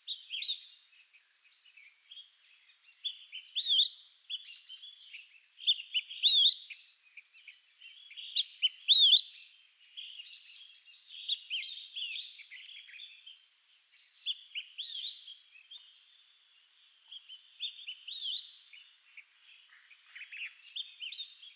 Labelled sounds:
Collared Finchbill (Spizixos semitorques)
- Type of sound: song